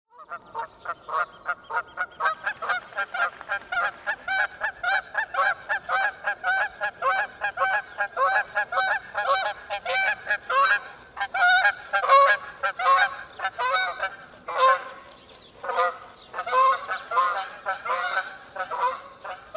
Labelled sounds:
Canada Goose (Branta canadensis)
- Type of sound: flight call
- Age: adult
- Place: Steele Canyon Bridge trail, San Diego County, California, United States
- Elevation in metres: 100
- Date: 2021-04-07 08:49
- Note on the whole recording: two took off and flew away